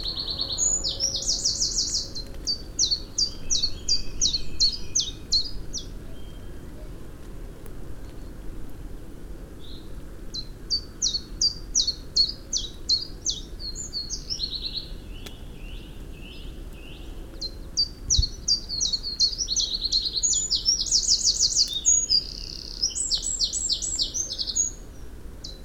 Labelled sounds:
Common Chiffchaff (Phylloscopus collybita)
- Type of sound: song